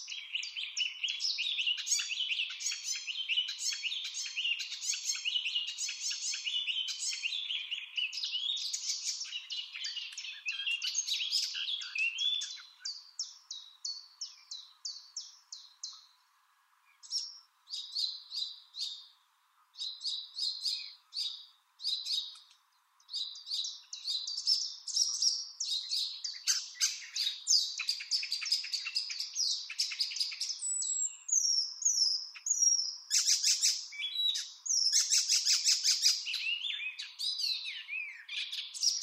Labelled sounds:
Icterine Warbler (Hippolais icterina)
- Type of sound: song